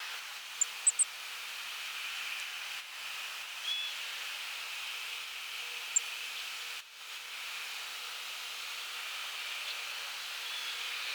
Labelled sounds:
Golden-crowned Kinglet (Regulus satrapa)
- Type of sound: call, machinery
- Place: Cedarville Township (near Cedar River), Menominee County, Michigan, United States
- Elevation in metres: 180
- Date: 2022-02-09 09:30